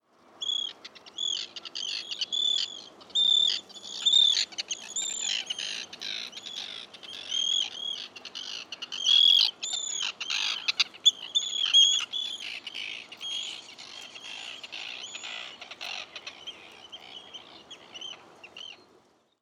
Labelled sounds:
Arctic Tern (Sterna paradisaea)
- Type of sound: call
- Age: adult
- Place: Umeå stad, Västerbottens län, Sweden
- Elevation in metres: 10
- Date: 2020-07-25 14:30
- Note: Two adults perched with juvenile on stone in water. Reacting to overflying conspecifics